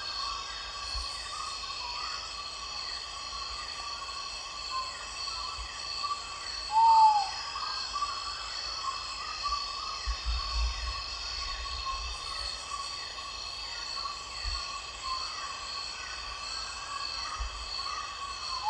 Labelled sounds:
Reddish Scops Owl (Otus rufescens)
- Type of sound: song